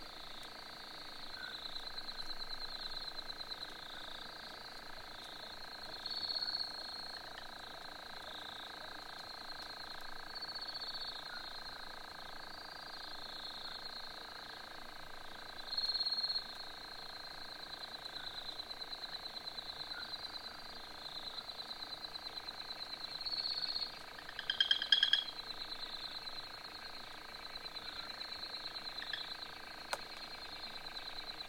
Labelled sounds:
Rufous-cheeked Nightjar (Caprimulgus rufigena)
- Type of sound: call